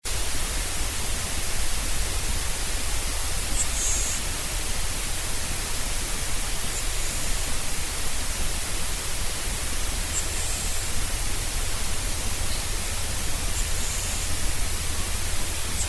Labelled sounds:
LeConte's Sparrow (Ammospiza leconteii)
- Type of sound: song
- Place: Invermay No. 305 (near Invermay), Division No. 9, Saskatchewan, Canada
- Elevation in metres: 550
- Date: 2013-06-07 02:00
- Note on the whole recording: Several individuals singing. Uploaded by Ian Cruickshank